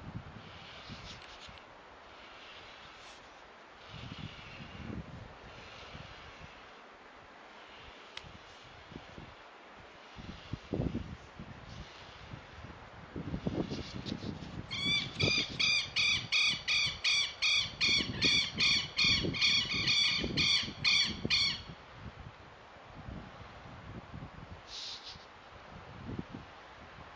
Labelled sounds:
Southern Lapwing (Vanellus chilensis)